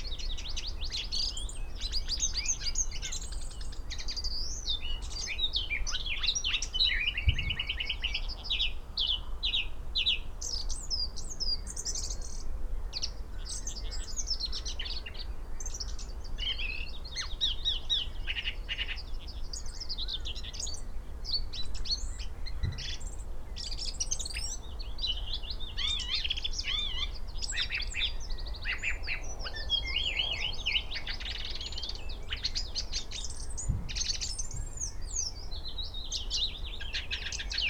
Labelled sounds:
Eurasian Blackcap (Sylvia atricapilla)
- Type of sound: song